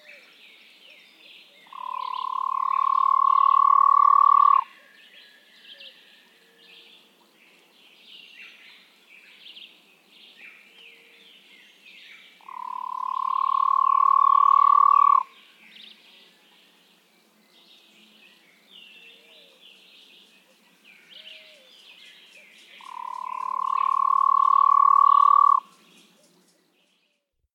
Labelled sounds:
White-breasted Tapaculo (Eleoscytalopus indigoticus)
- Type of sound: song